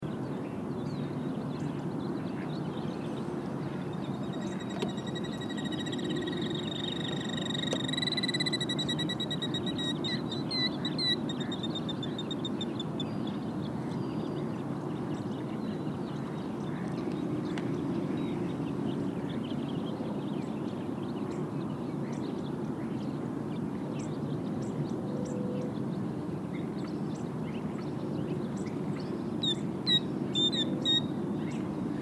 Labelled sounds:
Killdeer (Charadrius vociferus)
- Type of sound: call
- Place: Orr Ranch, Sacramento County, California, United States
- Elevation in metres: 10
- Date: 2017-03-19 10:25
- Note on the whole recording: calls from a copulating pair; narration at end